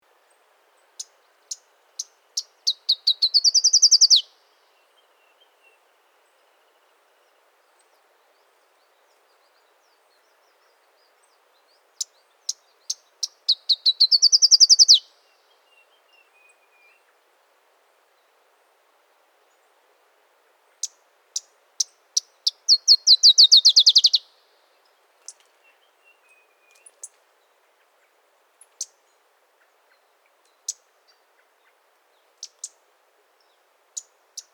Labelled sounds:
Black-crested Warbler (Myiothlypis nigrocristata)
- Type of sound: song
- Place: Reserva Tapichalaca, Valladolid, Zamora-Chinchipe, Ecuador
- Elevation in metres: 2900
- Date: 2007-12-29 08:00